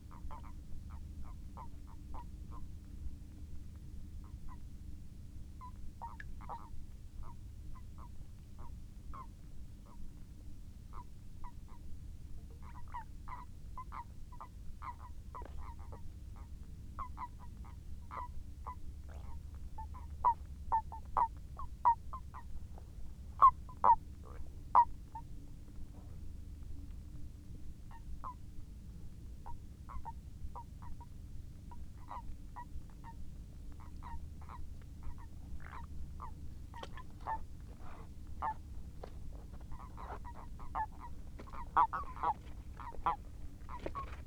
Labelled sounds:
Common Toad (Bufo bufo)
- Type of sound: advertisement call